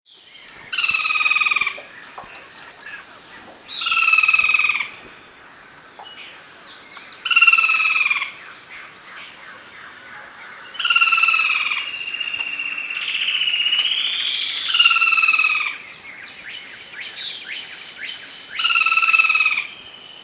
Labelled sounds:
Chestnut-crowned Foliage-gleaner (Automolus rufipileatus)
- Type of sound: song
- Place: Maripasoula, Grand Inini, French Guiana
- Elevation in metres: 90
- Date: 2011-10-04